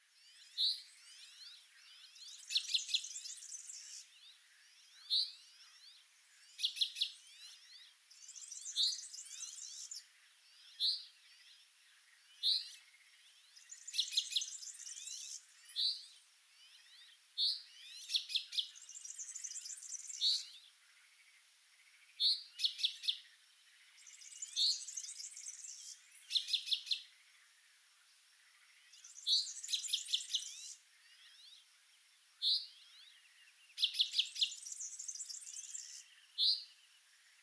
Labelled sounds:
Common Chaffinch (Fringilla coelebs)
- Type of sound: call, song
- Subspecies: spodiogenys
- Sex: male
- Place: Oukaïmeden, Marrakech-Tensift-Al Haouz, Morocco
- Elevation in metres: 2600
- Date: 2017-05-12 09:30
- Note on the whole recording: Single bird calling (two types of call) and singing a few phrases from 01:20